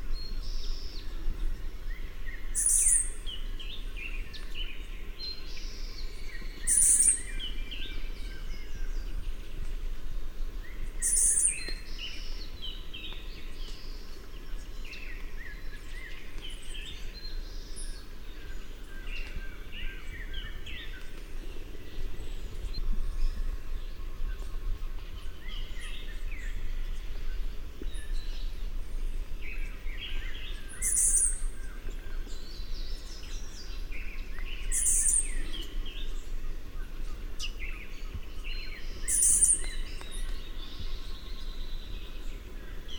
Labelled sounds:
Uniform Finch (Haplospiza unicolor)
- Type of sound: song